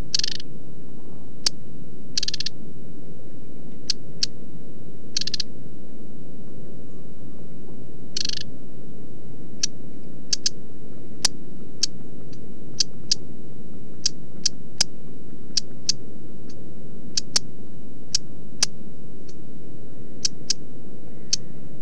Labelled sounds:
Sedge Warbler (Acrocephalus schoenobaenus)
- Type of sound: call